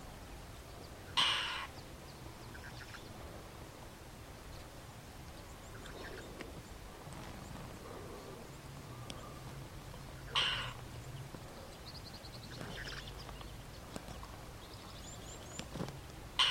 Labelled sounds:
Abyssinian Roller (Coracias abyssinicus)